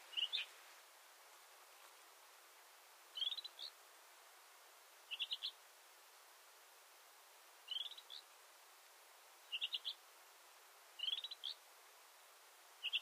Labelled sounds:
Rufous-tailed Scrub Robin (Cercotrichas galactotes)
- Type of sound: song